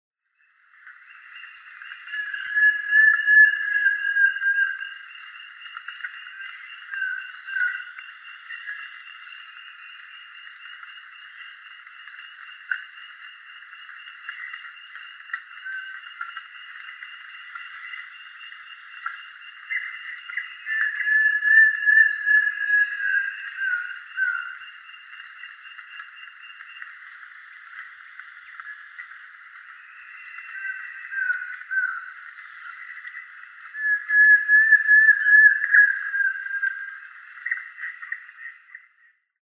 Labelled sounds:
Fasciated Antshrike (Cymbilaimus lineatus)
- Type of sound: song
- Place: Rio Grande area, Bolivar 100 -, Venezuela
- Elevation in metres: 400
- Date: 1994-02-14